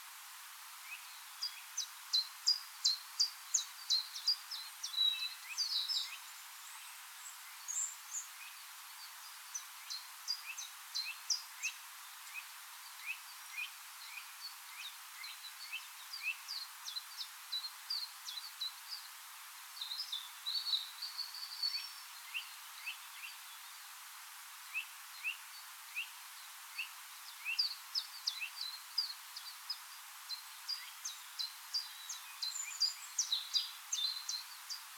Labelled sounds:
European Robin (Erithacus rubecula)
- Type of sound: song